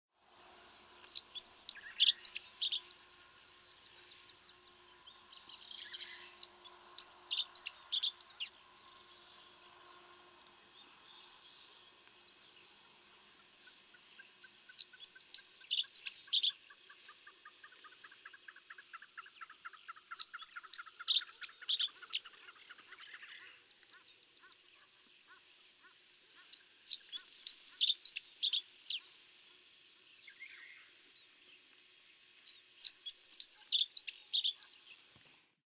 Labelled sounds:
Godlewski's Bunting (Emberiza godlewskii)
- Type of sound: song
- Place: Mountains near Chaka, Qinghai, China
- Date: 2019-07-09 08:00